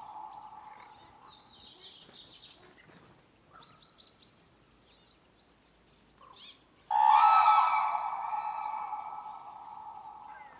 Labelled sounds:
Common Crane (Grus grus)
- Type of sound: call